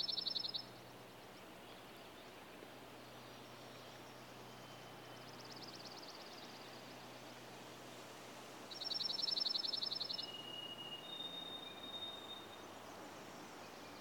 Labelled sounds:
Dark-eyed Junco (Junco hyemalis)
- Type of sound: song